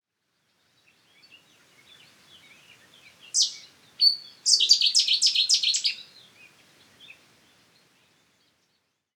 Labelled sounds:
Cetti's Warbler (Cettia cetti)
- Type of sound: song
- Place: Entroncamento da Ribeira da Assêca e Pego do Inferno, Tavira, Faro, Portugal
- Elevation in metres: 10
- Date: 2020-05-26 09:36